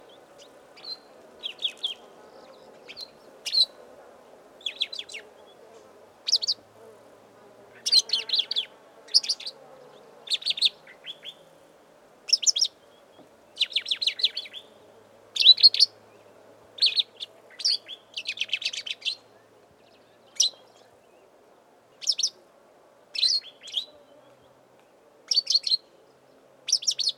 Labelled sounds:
Cape Wagtail (Motacilla capensis)
- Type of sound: song
- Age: adult
- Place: Makana Local Municipality, Western District, Eastern Cape, South Africa
- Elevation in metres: 440
- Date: 2021-03-28 12:30
- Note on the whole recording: Two birds singing while foraging in a shallow stream of water in late summer